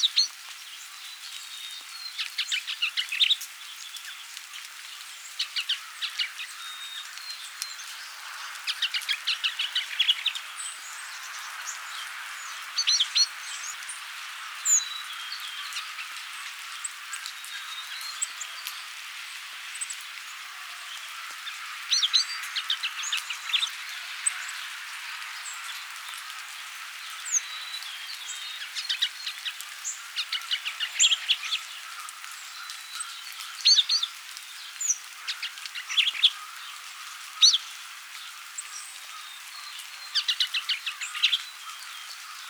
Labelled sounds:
Harris's Sparrow (Zonotrichia querula)
- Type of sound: call